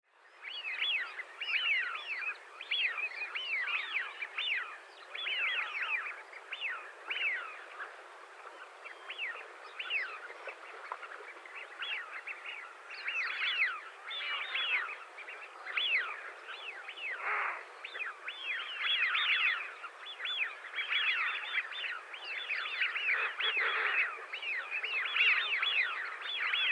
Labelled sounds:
Eurasian Wigeon (Mareca penelope)
- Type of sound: call
- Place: Gmina Szreńsk (near Kobuszyn), mławski, mazowieckie, Poland
- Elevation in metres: 110
- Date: 2014-03-08 07:00